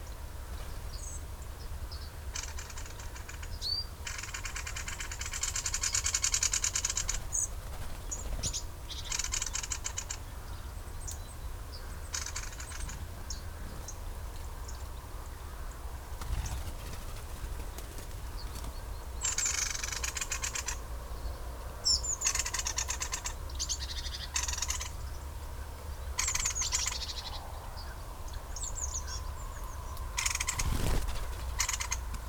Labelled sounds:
Mistle Thrush (Turdus viscivorus)
- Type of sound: call